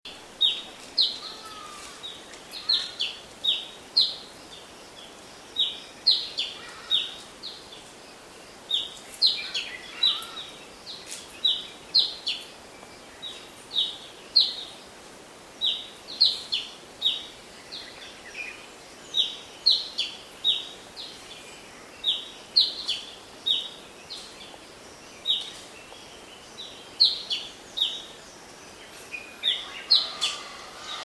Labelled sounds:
Scarlet-chested Sunbird (Chalcomitra senegalensis)
- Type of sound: call, song
- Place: Jinka Lodge, S. Omo, Ethiopia
- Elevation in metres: 1383
- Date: 2010-02-08